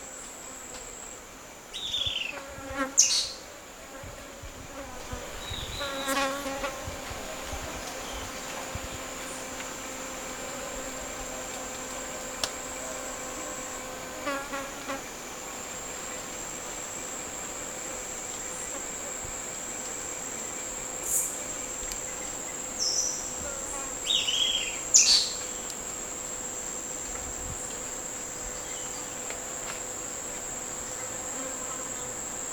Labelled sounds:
Round-tailed Manakin (Ceratopipra chloromeros)
- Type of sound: song
- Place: Villa Rica (near Chatarra), Oxapampa, Pasco, Peru
- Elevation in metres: 750
- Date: 2012-06-20 14:00